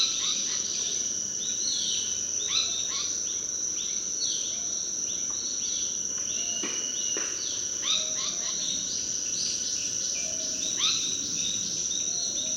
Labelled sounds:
Japanese Paradise Flycatcher (Terpsiphone atrocaudata)